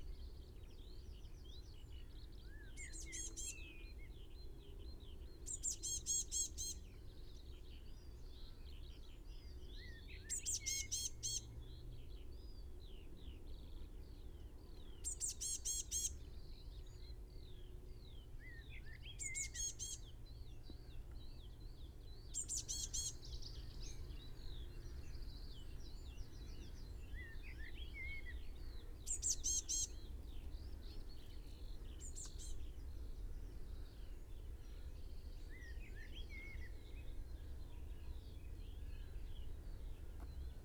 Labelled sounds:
Eurasian Blue Tit (Cyanistes caeruleus)
- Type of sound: call
- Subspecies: obscurus
- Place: Ryedale District (near West Heslerton), North Yorkshire, England, United Kingdom
- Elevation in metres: 170
- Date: 2022-04-19 07:52